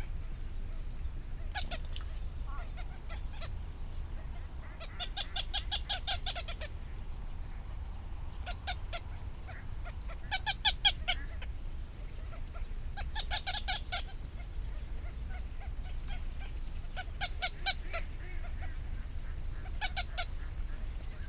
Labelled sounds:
Little Bittern (Ixobrychus minutus)
- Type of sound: begging call